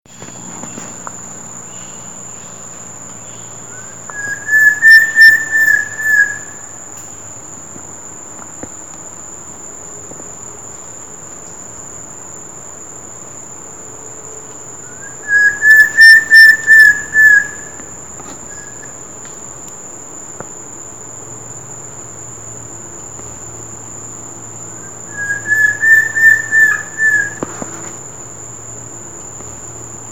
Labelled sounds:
Streak-chested Antpitta (Hylopezus perspicillatus)
- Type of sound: song
- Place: Provincia de Puntarenas, Costa Rica
- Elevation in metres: 140
- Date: 2017-12-27 13:30